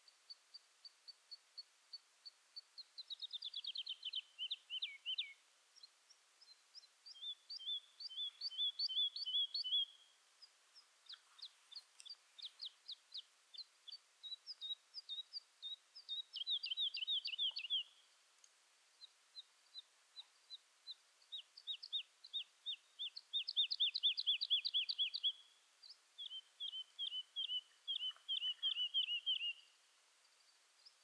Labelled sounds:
Woodlark (Lullula arborea)
- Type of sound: song
- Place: Sobibór Forest, Włodawa, włodawski, lubelskie, Poland
- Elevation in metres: 170
- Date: 2021-05-28 0:40